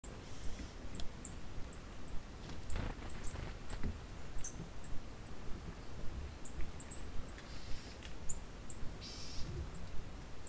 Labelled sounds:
Purple-crowned Fairy (Heliothryx barroti)
- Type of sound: alarm call
- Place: Santa Elena, Costa Rica
- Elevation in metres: 1300
- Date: 2017-01-16 09:00